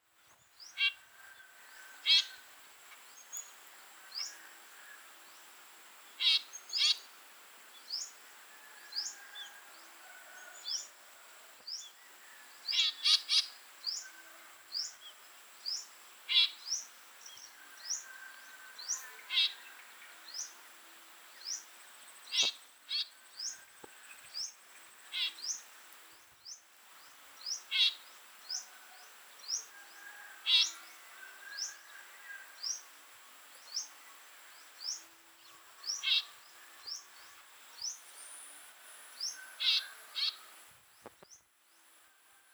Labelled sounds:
Ashy Woodswallow (Artamus fuscus)
- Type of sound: call
- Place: Nong Pa Het, Pathouphone, Champasak, Laos
- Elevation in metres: 110
- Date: 2020-08-22 12:30
- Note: Calls by up to four birds perched on a wire (part of same cut as XC584166)